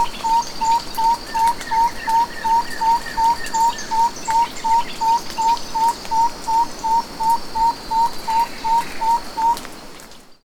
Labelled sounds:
Spotted Bamboowren (Psilorhamphus guttatus)
- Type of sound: song